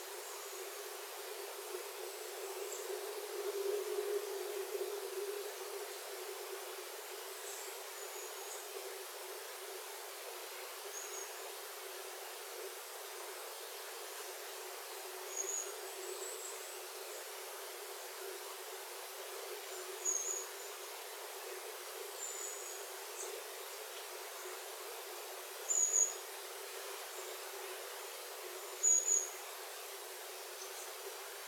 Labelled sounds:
Long-tailed Tit (Aegithalos caudatus)